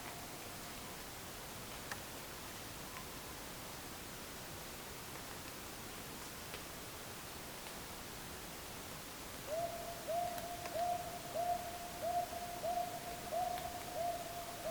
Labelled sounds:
Northern Boobook (Ninox japonica)
- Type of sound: song